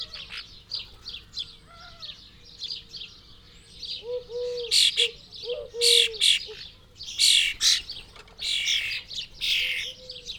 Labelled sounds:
Common Starling (Sturnus vulgaris)
- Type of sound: call, flight call
- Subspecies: vulgaris
- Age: juvenile
- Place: Ryedale District (near Helperthorpe), North Yorkshire, England, United Kingdom
- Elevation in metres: 80
- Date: 2019-06-03 05:24